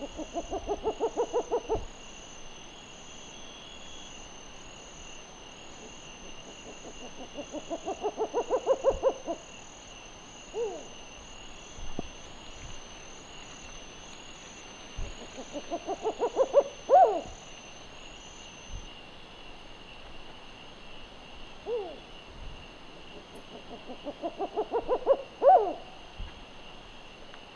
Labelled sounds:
Black-banded Owl (Strix huhula)